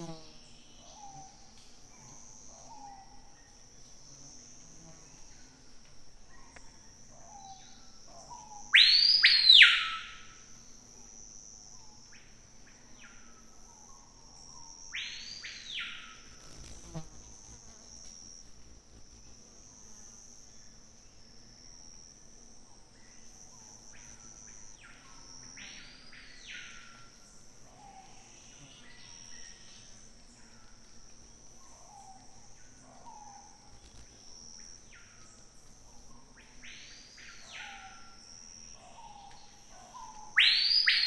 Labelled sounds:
Screaming Piha (Lipaugus vociferans)
- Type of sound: song